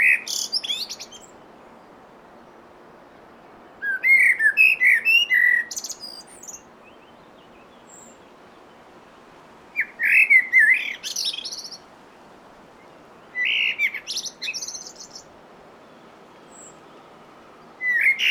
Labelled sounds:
Common Blackbird (Turdus merula)
- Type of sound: song